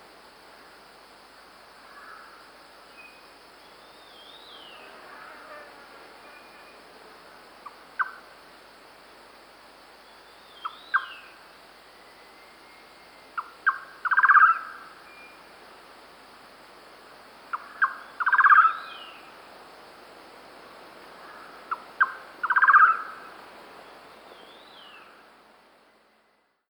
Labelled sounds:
Golden-naped Barbet (Psilopogon pulcherrimus)
- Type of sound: song